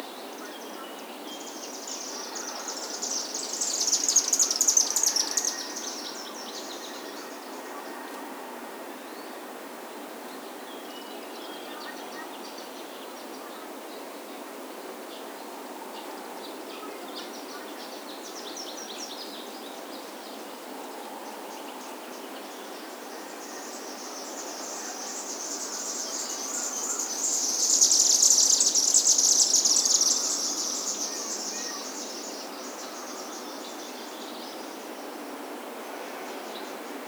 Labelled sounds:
Chimney Swift (Chaetura pelagica)
- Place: Fort Snelling Unorganized Territory (near Minneapolis), Hennepin County, Minnesota, United States
- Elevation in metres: 260
- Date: 2023-05-15 15:00